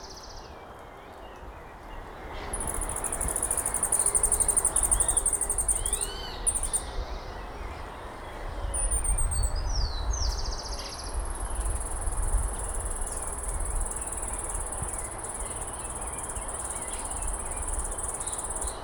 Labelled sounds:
Glittering-bellied Emerald (Chlorostilbon lucidus)
- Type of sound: alarm call, call, flight call, song
- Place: Rosario, Rosario, Santa Fe, Argentina
- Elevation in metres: 30
- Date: 2021-09-26 07:30
- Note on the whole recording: 3 Individuos a baja altura desplazándose entre unos arbustos de una zona semi-urbana con intenciones reproductivas